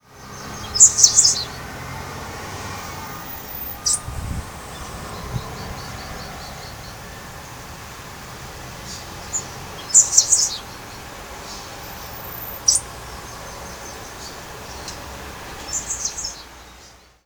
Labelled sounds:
Black-faced Grassquit (Melanospiza bicolor)
- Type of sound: song
- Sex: male
- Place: Aruba, Netherlands Antilles, Netherlands
- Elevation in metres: 0
- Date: 2012-05-29 08:00